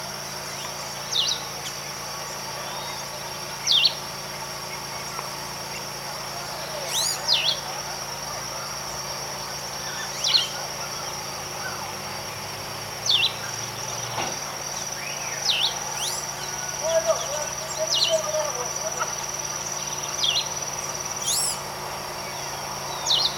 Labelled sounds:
Chivi Vireo (Vireo chivi)
- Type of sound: song
- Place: Colibri Trail, Rio Ayampe Reserve, Manabí Province, Ecuador
- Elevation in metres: 30
- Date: 2021-12-16 08:30
- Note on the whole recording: About 20m away in lowland forest